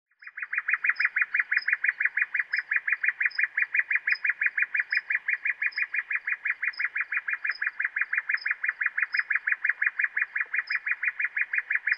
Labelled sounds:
Slender-tailed Nightjar (Caprimulgus clarus)
- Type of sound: song
- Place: Bilen Lodge area, Ethiopia
- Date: 2015-12-07 5:30